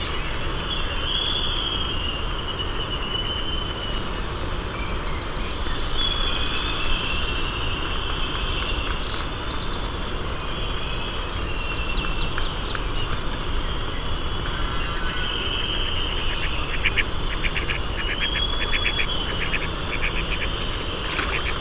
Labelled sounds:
Laysan Duck (Anas laysanensis)
- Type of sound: call